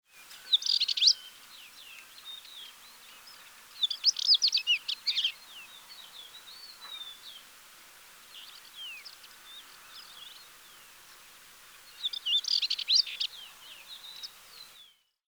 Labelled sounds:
Spectacled Warbler (Curruca conspicillata)
- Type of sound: song
- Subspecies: conspicillata
- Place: Barrage al Mansour, Ouarzazate, Morocco
- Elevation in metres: 1100
- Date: 2014-03-09 8:30